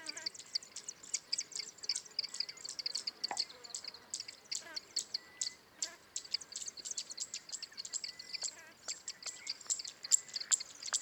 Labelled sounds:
Madagascar Cisticola (Cisticola cherina)
- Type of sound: alarm call
- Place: La Mangrove, Toliara, Madagascar
- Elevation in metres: 0
- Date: 2015-11-08 07:24